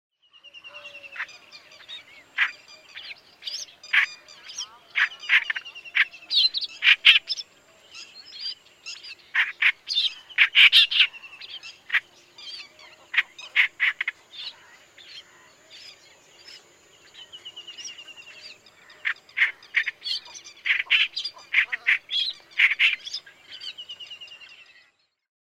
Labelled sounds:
Clamorous Reed Warbler (Acrocephalus stentoreus)